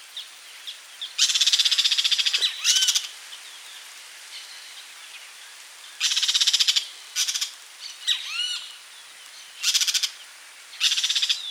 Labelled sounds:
Yellow-chevroned Parakeet (Brotogeris chiriri)
- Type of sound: call